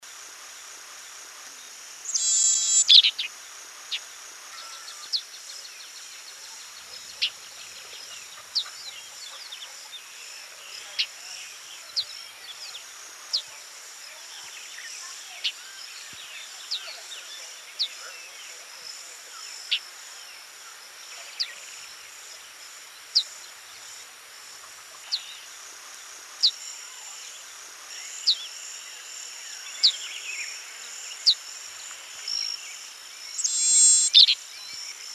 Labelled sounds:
White-browed Blackbird (Leistes superciliaris)
- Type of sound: call, song
- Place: Fazenda Recanto, Chã Preta, Alagoas, Brazil
- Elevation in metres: 380
- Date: 2004-03-21 7:10
- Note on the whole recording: DCB 470-9, natural and after play-back